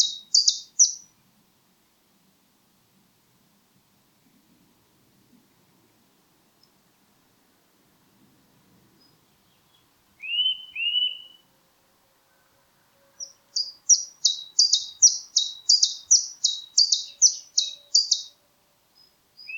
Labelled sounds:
Common Chiffchaff (Phylloscopus collybita)